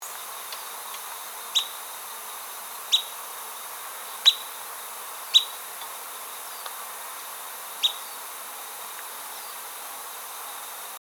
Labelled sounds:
Hammond's Flycatcher (Empidonax hammondii)
- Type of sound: call
- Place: Lincoln Ranch, Bill Williams River, Arizona, United States
- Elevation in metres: 260
- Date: 2022-04-16 07:00